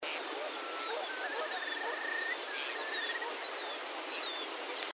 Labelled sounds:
Hudsonian Whimbrel (Numenius hudsonicus)
- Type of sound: call
- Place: Michigan, Pte. Mouillee SGA, United States
- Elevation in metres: 170
- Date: 2016-05-17 12:30
- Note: Editing: High-pass filter, cutoff frequency 0.2kHz, some amplification. Equipment: Olympus WS-822 digital recorder with Audio-technica ATR 6550 shotgun